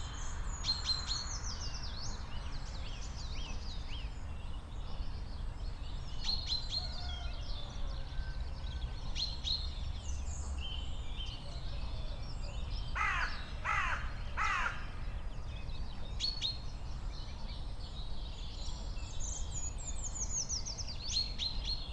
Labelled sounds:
Carrion Crow (Corvus corone)